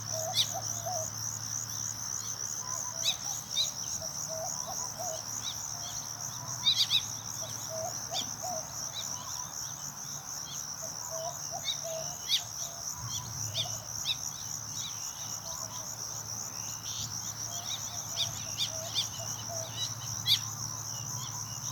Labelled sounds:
White-breasted Woodswallow (Artamus leucorynchus)
- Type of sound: call